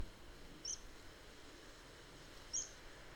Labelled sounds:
Water Pipit (Anthus spinoletta)
- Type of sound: flight call
- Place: Pinneberg (near Haselau), Schleswig-Holstein, Germany
- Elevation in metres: 10
- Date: 2020-01-11 14:00